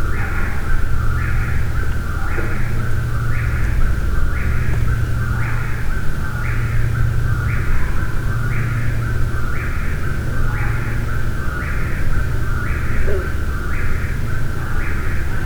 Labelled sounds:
Eastern Whip-poor-will (Antrostomus vociferus)